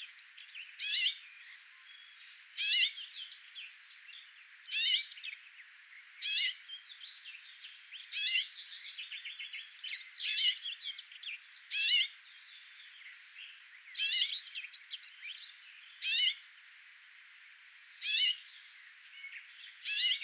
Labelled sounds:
Common Rosefinch (Carpodacus erythrinus)
- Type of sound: call